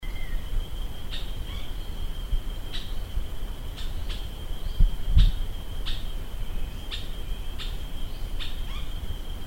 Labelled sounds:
White-eyed Foliage-gleaner (Automolus leucophthalmus)
- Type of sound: call
- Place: FLONA da Ipanema, Ipero, Brazil
- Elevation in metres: 550
- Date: 2011-05-18 07:30